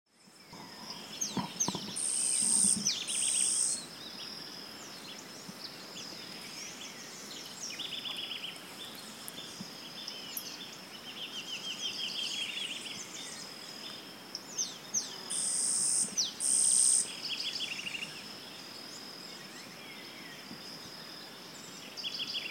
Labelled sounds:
Yellow-browed Sparrow (Ammodramus aurifrons)
- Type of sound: song
- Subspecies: aurifrons
- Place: Comunidad Napurak, Yacuambi, Zamora Chinchipe, Ecuador
- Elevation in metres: 950
- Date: 2014-06-25 07:30